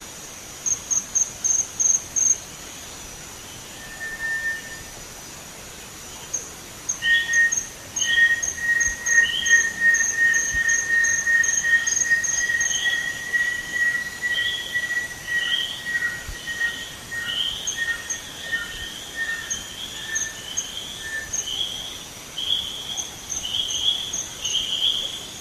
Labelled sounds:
Rusty Tinamou (Crypturellus brevirostris)
- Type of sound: song
- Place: camp Aya, Trinité Nature Reserve, French Guiana
- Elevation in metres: 150
- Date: 2015-04-18 18:23
- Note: unusually long song with a slowing down decrescendo second part. A particularity of this individual which was heard daily at the same hour